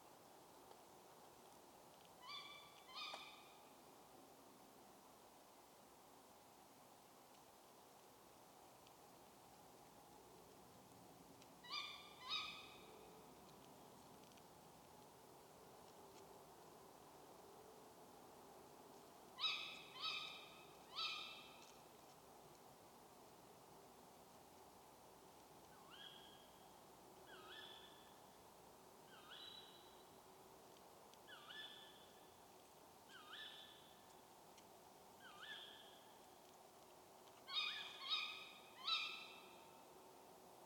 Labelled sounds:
Tawny Owl (Strix aluco)
- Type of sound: call